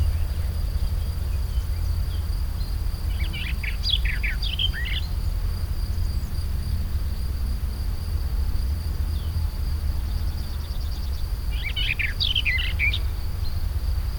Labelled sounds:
Barred Warbler (Curruca nisoria)